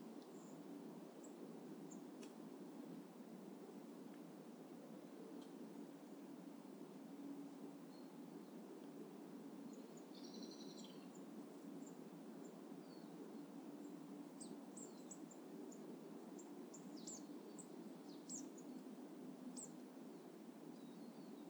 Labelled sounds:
Marsh Tit (Poecile palustris)
- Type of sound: call